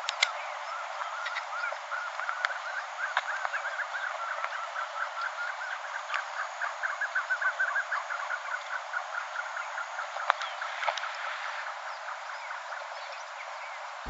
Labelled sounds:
Russet-throated Puffbird (Hypnelus ruficollis)